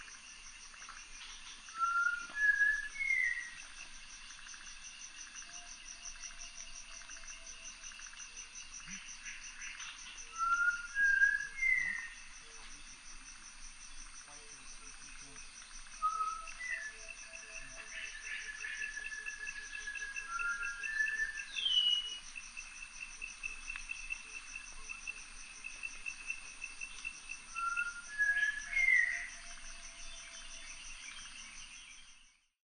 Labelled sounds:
White-tailed Alethe (Alethe diademata)
- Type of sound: song